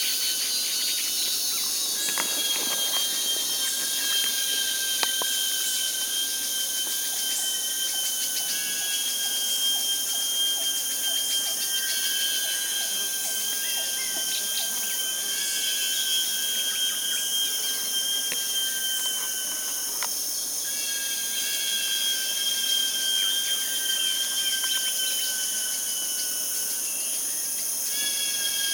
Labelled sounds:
Little Spiderhunter (Arachnothera longirostra)
- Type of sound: call
- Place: Seribu Riam, Murung Raya, Central Kalimantan, Indonesia
- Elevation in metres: 850
- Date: 2014-04-16 16:00